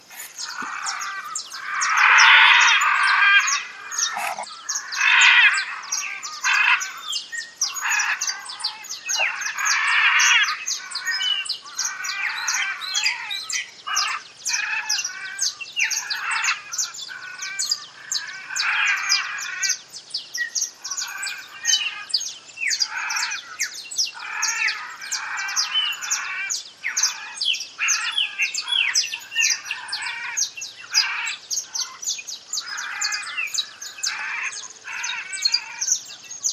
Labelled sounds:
Blue-and-yellow Macaw (Ara ararauna)
- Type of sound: song
- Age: adult
- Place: Firminópolis, Goiás, Brazil
- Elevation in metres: 600
- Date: 2022-03-18 6:00